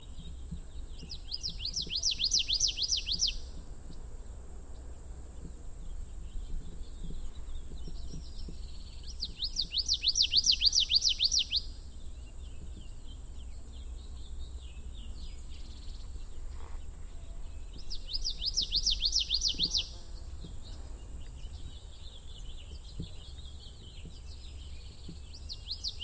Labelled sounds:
Hooded Yellowthroat (Geothlypis nelsoni)
- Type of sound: song, dam recordist..., my fault, parabole parasit moving
- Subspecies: karlenae
- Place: La grande Palapa Milpa Alta (near Ciudad de México), Ciudad de México, Mexico
- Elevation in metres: 2900
- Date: 2016-06-26 09:00